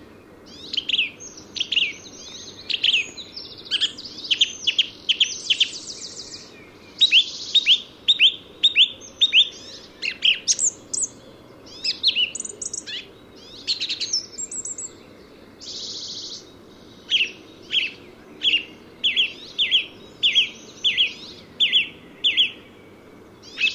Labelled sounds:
Song Thrush (Turdus philomelos)
- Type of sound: song